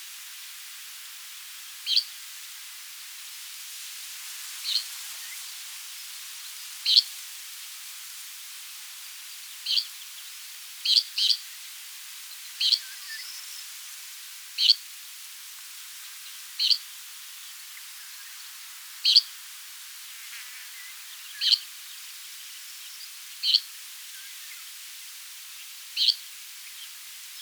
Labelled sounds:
Corn Bunting (Emberiza calandra)